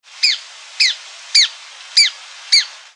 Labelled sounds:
Chaco Earthcreeper (Tarphonomus certhioides)
- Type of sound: call
- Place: Dique La Toma, San Luis, Argentina